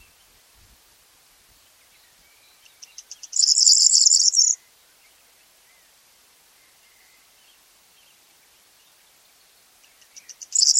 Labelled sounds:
Corn Bunting (Emberiza calandra)
- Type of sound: song